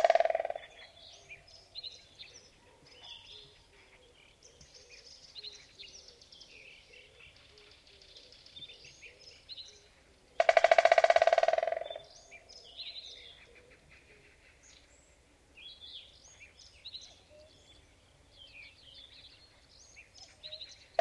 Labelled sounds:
White-backed Woodpecker (Dendrocopos leucotos)
- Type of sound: drumming